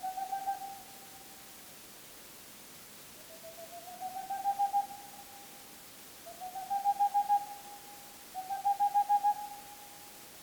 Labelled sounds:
Boreal Owl (Aegolius funereus)
- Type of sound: song